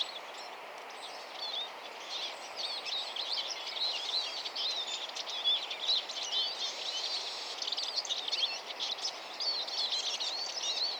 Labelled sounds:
Eurasian Siskin (Spinus spinus)